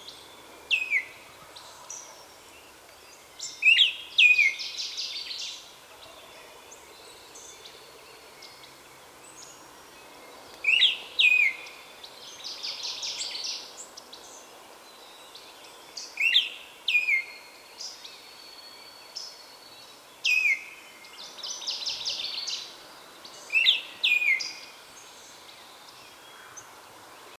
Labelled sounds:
Baltimore Oriole (Icterus galbula)
- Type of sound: song